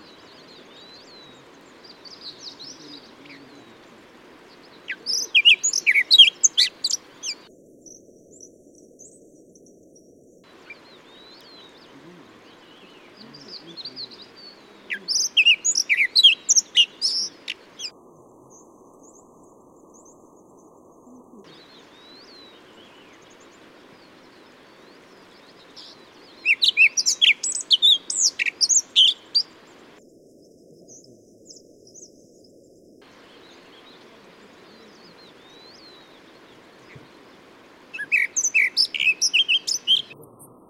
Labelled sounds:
Himalayan Thrush (Zoothera salimalii)
- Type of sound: song